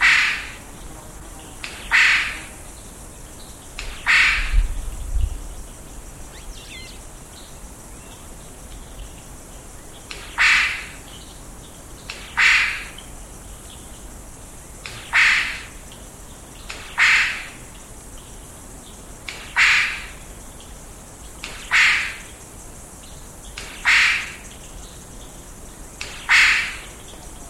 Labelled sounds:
White-collared Jay (Cyanolyca viridicyanus)
- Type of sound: Scolding calls